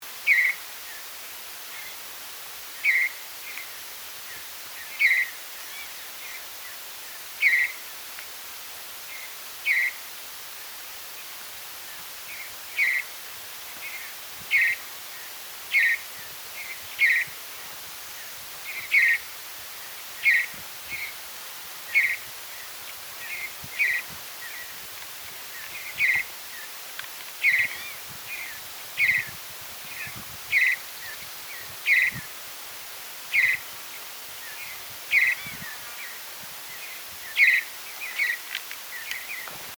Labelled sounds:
Mountain Bluebird (Sialia currucoides)
- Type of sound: call
- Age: juvenile
- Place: White Pine County, Nevada, United States
- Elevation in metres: 2200
- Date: 2020-06-24 09:00
- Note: About 7m away in mixed Pinyon-juniper, sagebrush steppe